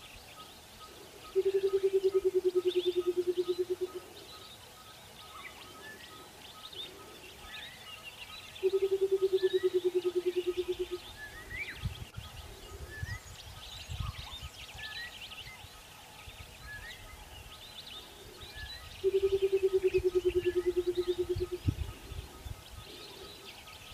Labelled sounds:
Burchell's Coucal (Centropus burchellii)
- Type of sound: call